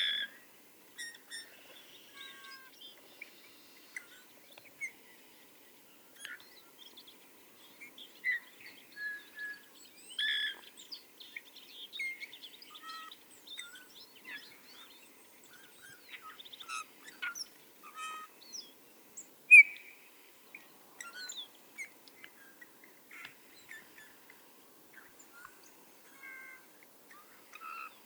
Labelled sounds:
Eurasian Bullfinch (Pyrrhula pyrrhula)
- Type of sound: song